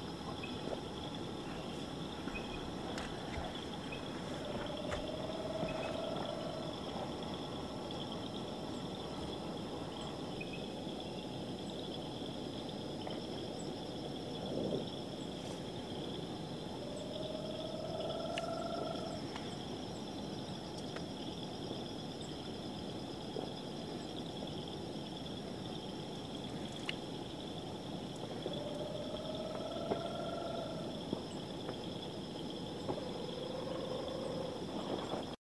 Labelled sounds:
West Peruvian Screech Owl (Megascops roboratus)
- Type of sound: song